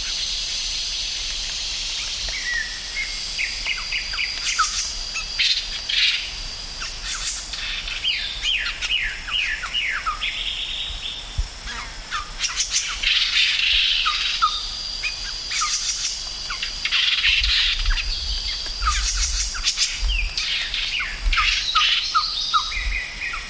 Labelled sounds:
Grey-cheeked Tit-Babbler (Mixornis flavicollis)